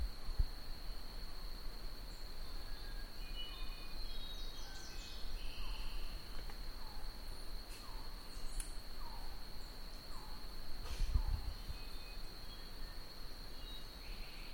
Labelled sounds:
Resplendent Quetzal (Pharomachrus mocinno)
- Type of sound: song
- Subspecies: mocinno
- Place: Cusuco National Park, Honduras
- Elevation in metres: 650
- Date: 2016-03-16 16:00
- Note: Song begins quietly before increasing in volume. Possibly same bird or in the same group of birds as in XC339579